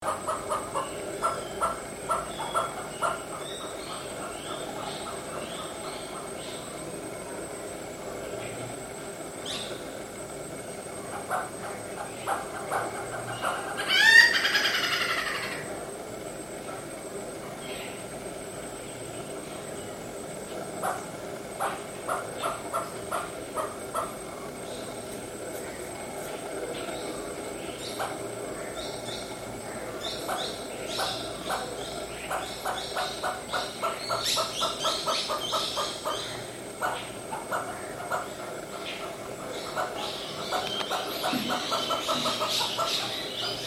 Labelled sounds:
Malabar Grey Hornbill (Ocyceros griseus)
- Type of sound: call
- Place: Nilambur, Malappuram, Kerala, India
- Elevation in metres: 40
- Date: 2014-10-07 11:00